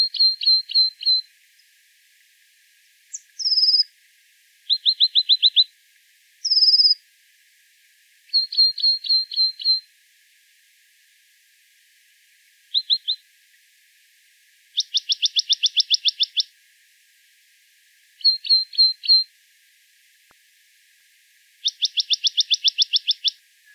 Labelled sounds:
Jameson's Firefinch (Lagonosticta rhodopareia)
- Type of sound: song
- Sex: female
- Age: adult
- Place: City of Matlosana, Southern DC, North West, South Africa
- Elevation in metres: 1400
- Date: 2020-08-10 07:30
- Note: Bird calling from shrub alongside road. Wind noise reduced